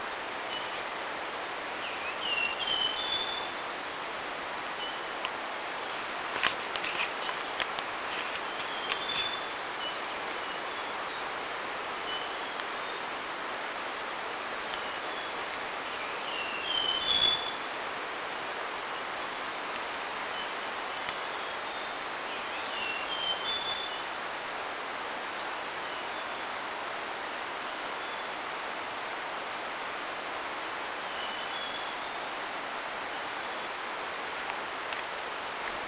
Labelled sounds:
Javan Fulvetta (Alcippe pyrrhoptera)
- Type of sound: song
- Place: Gunung Gede National Park, Java, Indonesia
- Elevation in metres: 2100
- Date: 2009-10-16 14:00